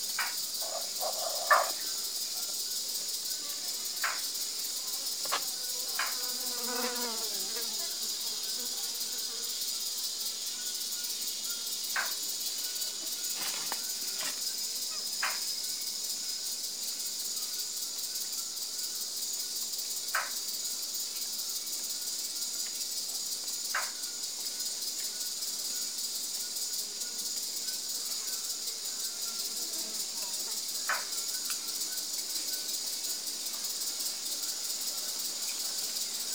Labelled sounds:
Black-bellied Gnateater (Conopophaga melanogaster)
- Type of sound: call
- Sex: male
- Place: Igarapé Marmelo, Machadinho d'Oeste, Rondônia, Brazil
- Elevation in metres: 80
- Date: 2018-07-26 08:30
- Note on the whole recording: Male in very dense understorey regrowth surrounding an old treefall